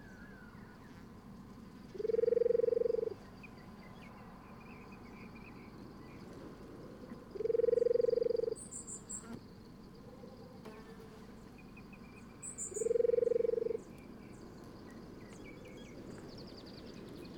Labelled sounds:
Madagascar Hoopoe (Upupa marginata)
- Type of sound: song